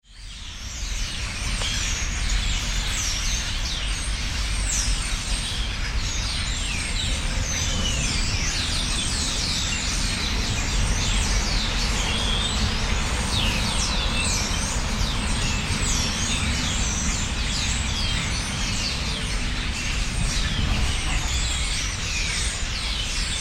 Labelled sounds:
Spotless Starling (Sturnus unicolor)
- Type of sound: Traffic, call
- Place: Burgo das Nacións, Santiago de Compostela, Galicia, Spain
- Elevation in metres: 260
- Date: 2021-09-17 21:00
- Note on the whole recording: Noisy communal roost in a row of London planes